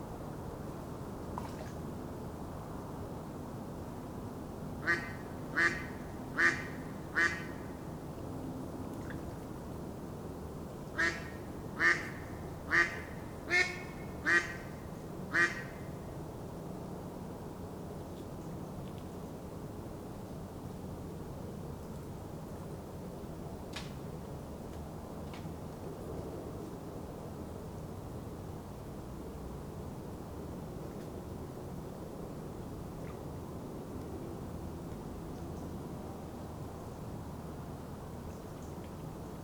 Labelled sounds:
Mallard (Anas platyrhynchos)
- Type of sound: call